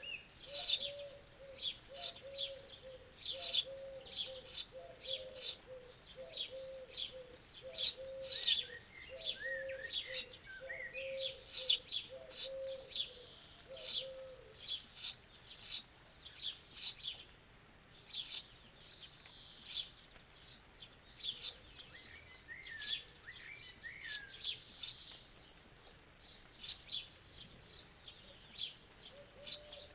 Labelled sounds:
Eurasian Tree Sparrow (Passer montanus)